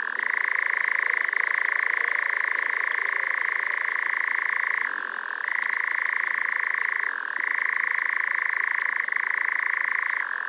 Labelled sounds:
European Nightjar (Caprimulgus europaeus)
- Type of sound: song